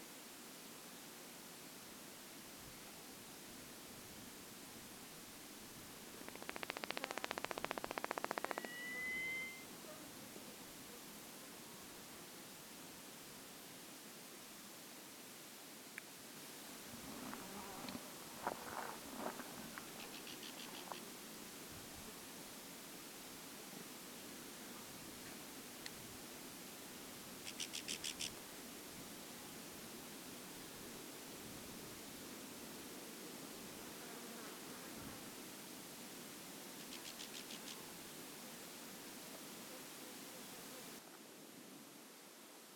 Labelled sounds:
Eastern Clapper Lark (Mirafra fasciolata)
- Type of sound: song